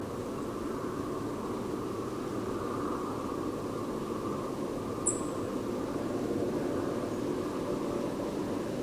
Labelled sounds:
Song Thrush (Turdus philomelos)
- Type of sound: call, nocturnal flight call
- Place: Driel, Overbetuwe, Gelderland, Netherlands
- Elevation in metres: 10
- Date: 2017-09-22 01:45